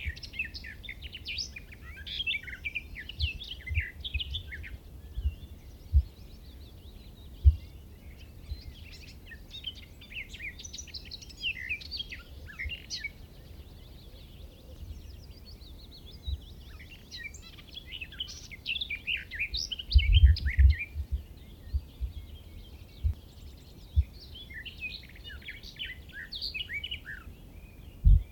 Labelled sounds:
Garden Warbler (Sylvia borin)
- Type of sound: song